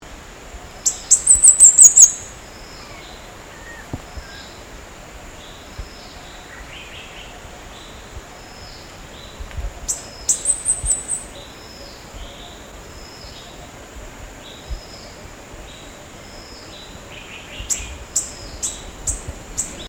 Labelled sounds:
Orange-bellied Flowerpecker (Dicaeum trigonostigma)
- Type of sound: song
- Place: Poring Hot Springs, Sabah, Borneo, Malaysia